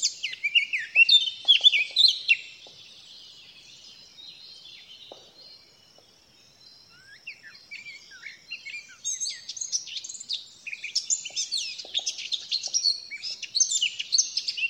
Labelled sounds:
Eurasian Blackcap (Sylvia atricapilla)